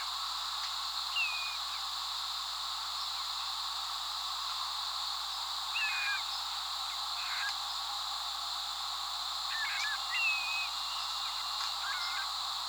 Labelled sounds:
Grey Plover (Pluvialis squatarola)
- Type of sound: nocturnal flight call
- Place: Hazen St. 2 WB (near Norwich), Windsor County, Vermont, United States
- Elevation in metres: 170
- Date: 2022-09-17 03:30